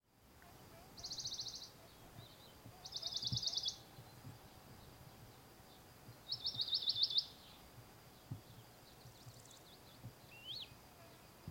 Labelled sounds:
Western Bonelli's Warbler (Phylloscopus bonelli)
- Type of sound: song
- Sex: male
- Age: adult
- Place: Longomel (near Ponte de Sor), Ponte de Sor, Portalegre District, Portugal
- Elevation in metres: 170
- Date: 2021-05-22 13:00